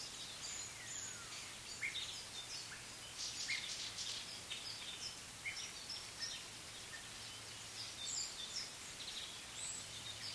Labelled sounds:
Short-toed Treecreeper (Certhia brachydactyla)